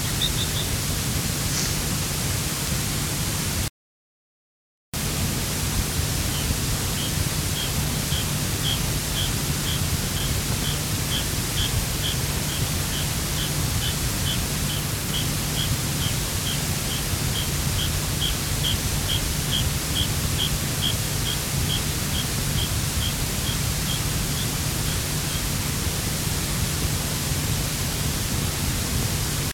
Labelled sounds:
Vilcabamba Tapaculo (Scytalopus urubambae)